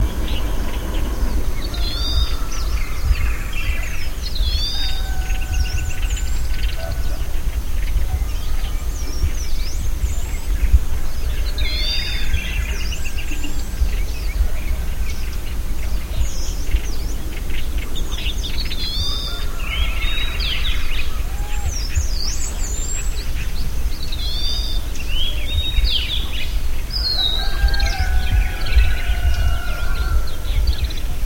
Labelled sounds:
Grey-capped Greenfinch (Chloris sinica)
- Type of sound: call, song
- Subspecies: sinica
- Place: Guangxi province, Yizhou, Beishanzhen, Shanli, China
- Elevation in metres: 240
- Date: 2011-04-17